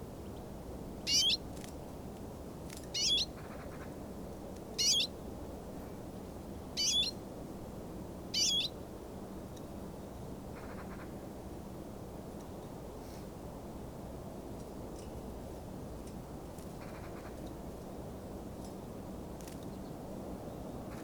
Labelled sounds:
Common Redpoll (Acanthis flammea)
- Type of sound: call